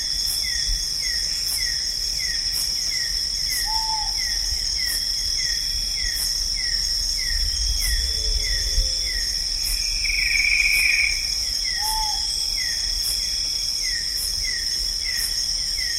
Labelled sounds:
Reddish Scops Owl (Otus rufescens)
- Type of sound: song